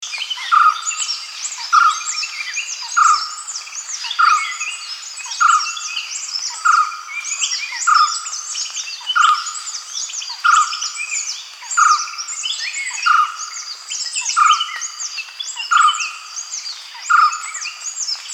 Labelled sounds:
White-cheeked Barbet (Psilopogon viridis)
- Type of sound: song
- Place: Thattekad Bird Sanctuary--Urulanthanni, Idukki County, Kerala, India
- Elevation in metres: 60
- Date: 2016-02-01 06:47